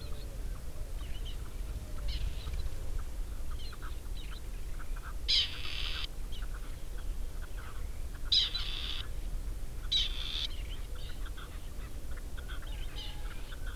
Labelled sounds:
Grey Partridge (Perdix perdix)